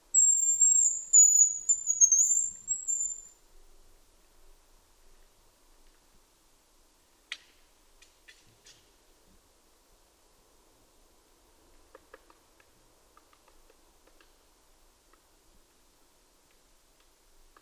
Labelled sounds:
Hazel Grouse (Tetrastes bonasia)
- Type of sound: song